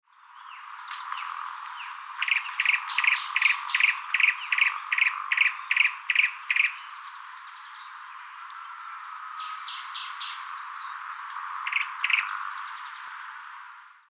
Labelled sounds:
Yellow-breasted Apalis (Apalis flavida)
- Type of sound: song
- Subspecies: pugnax
- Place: Langata, Nairobi, Kenya
- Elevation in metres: 1825
- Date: 2014-10-30 07:20